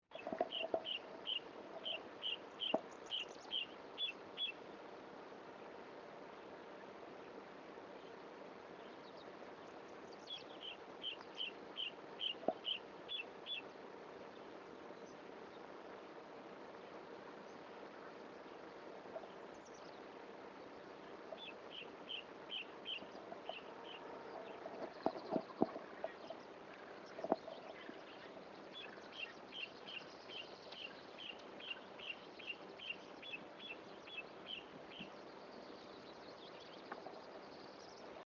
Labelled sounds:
Golden-breasted Starling (Lamprotornis regius)
- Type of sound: call
- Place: Samburu, Kenya
- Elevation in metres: 850
- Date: 2015-05-01 18:10
- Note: One of two birds in low scrub, north of Airstrip